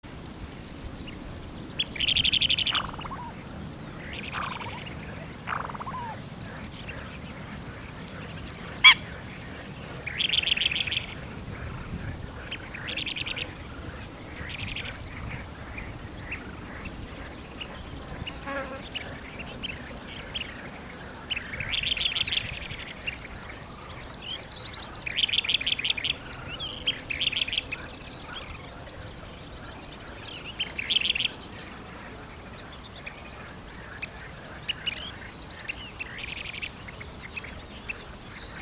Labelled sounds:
Kentish Plover (Charadrius alexandrinus)
- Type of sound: call, song
- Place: Karaulbazar District, Bukhara Province, Uzbekistan
- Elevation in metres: 220
- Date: 2014-05-08 06:00